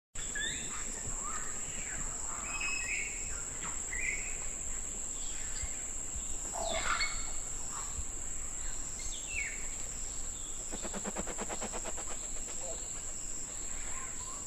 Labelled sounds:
Principe Starling (Lamprotornis ornatus)
- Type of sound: song
- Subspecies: ornatus
- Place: Sao Andrade, Principe, Sao Tome
- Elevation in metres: 60
- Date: 2013-04-24 16:00
- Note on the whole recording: Several individuals were observed raiding nests of Principe Weaver for eggs and/or nestlings